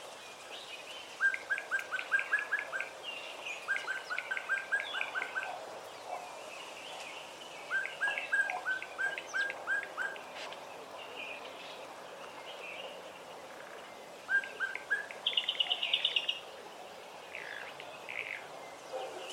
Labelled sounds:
Bokmakierie (Telophorus zeylonus)